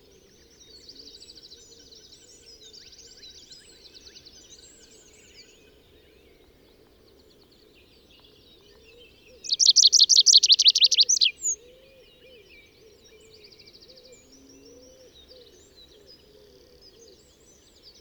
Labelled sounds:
Tree Pipit (Anthus trivialis)
- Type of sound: song